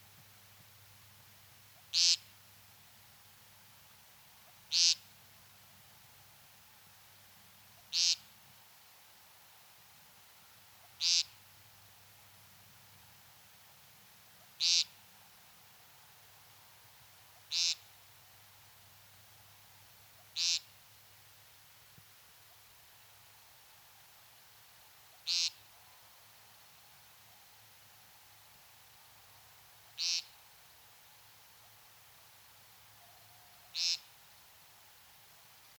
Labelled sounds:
American Woodcock (Scolopax minor)
- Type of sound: call